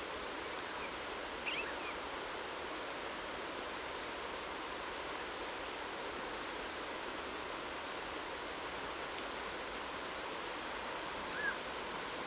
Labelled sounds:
Siberian Jay (Perisoreus infaustus)
- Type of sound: call